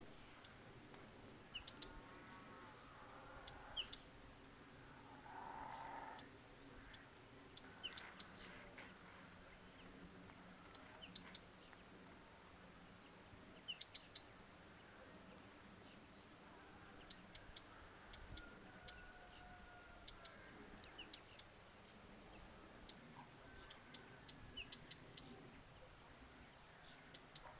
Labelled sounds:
Whinchat (Saxicola rubetra)
- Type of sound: call
- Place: Morgaushskiy rayon, Chuvashia, Russian Federation
- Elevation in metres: 130
- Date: 2013-07-24 06:30